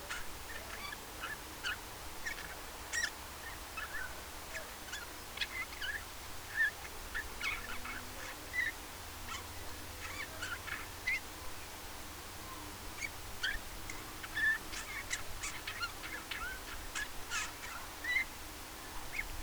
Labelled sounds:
Eurasian Bullfinch (Pyrrhula pyrrhula)